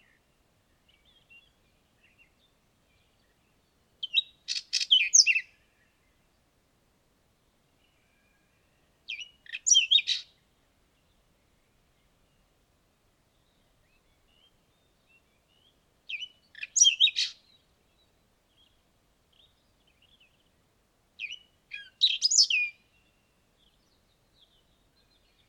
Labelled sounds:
Whinchat (Saxicola rubetra)
- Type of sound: song